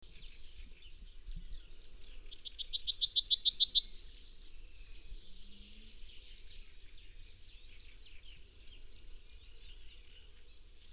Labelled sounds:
Yellowhammer (Emberiza citrinella)
- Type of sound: song
- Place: Gmina Białowieża, Hajnówka County, Podlaskie Voivodeship, Poland
- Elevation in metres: 160
- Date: 2007-06-08 05:00